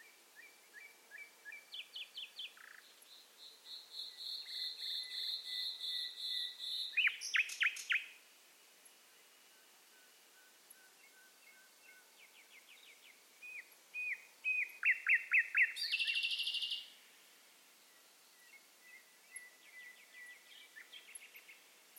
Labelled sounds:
Common Nightingale (Luscinia megarhynchos)
- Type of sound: song